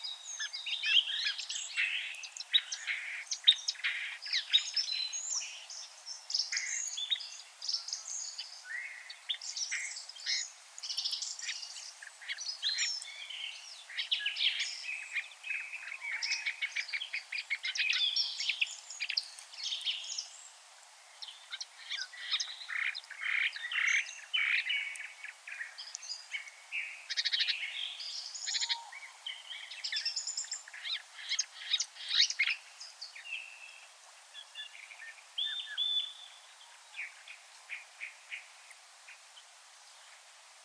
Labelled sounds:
Marsh Warbler (Acrocephalus palustris)
- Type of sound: song